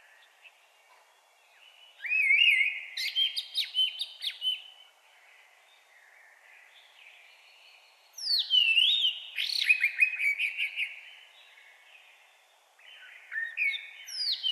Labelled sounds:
Chinese Blackbird (Turdus mandarinus)